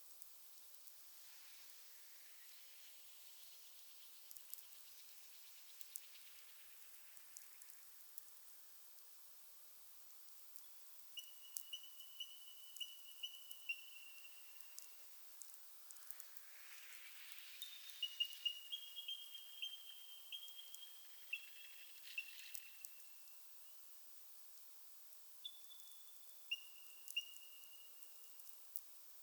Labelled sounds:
Little Grebe (Tachybaptus ruficollis)
- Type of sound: call, nocturnal flight call, song
- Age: adult
- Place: Nyköping Municipality, Södermanlands län, Sweden
- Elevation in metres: 30
- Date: 2020-07-13 22:47
- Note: Singing in flight, at 00:04 9 3/4 wb/s, just before landing 18 wb/s. 00:20